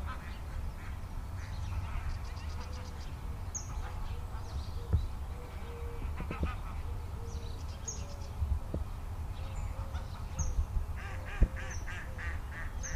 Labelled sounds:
Common Kingfisher (Alcedo atthis)